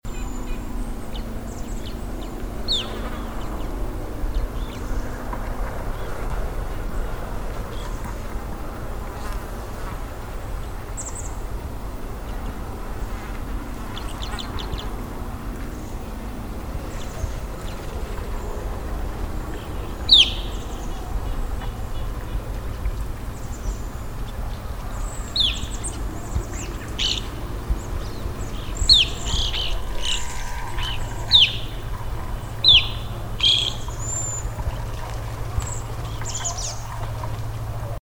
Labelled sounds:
Evening Grosbeak (Hesperiphona vespertina)
- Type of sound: call
- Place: Rocky Point Bird Observatory, Metchosin, Vancouver Island, BC, Canada
- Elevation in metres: 10
- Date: 2012-08-16 10:00